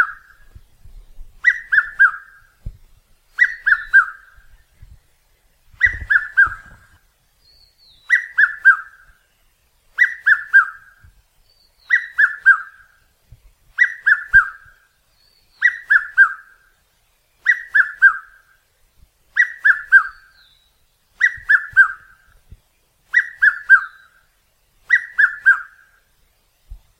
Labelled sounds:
Red-chested Cuckoo (Cuculus solitarius)
- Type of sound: song